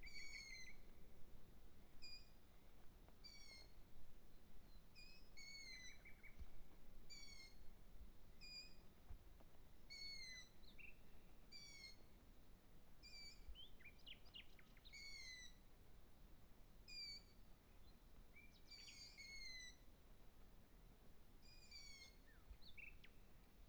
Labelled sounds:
Long-eared Owl (Asio otus)